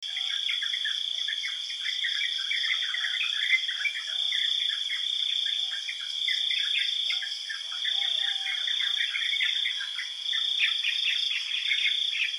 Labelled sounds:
Yellow-vented Bulbul (Pycnonotus goiavier)
- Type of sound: call, song
- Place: Kuala Tahan, Guesthouse beside the mosque, Jerantut District, Pahang, Malaysia
- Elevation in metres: 80
- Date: 2005-02-25 07:04
- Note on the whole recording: little time after beginning the Bulbuls, singing their fluid songs in a garden tree just in front of our room, have pushed the Cicadas into the background